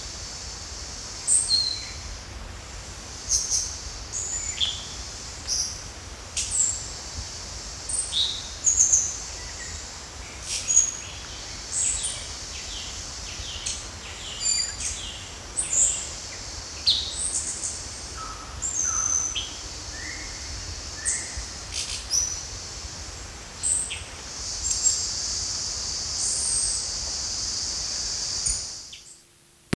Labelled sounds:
Makira Thrush (Zoothera margaretae)
- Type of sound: song